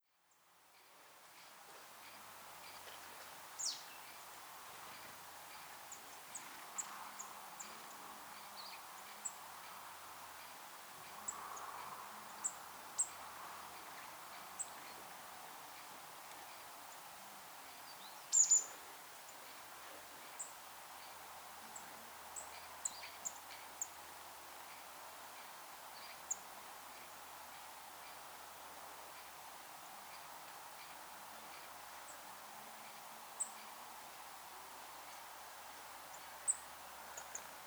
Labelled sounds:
Marsh Tit (Poecile palustris)
- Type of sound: call
- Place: Järveküla, Tarvastu Parish, Viljandi County, Estonia
- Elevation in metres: 50
- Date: 2019-12-26 13:30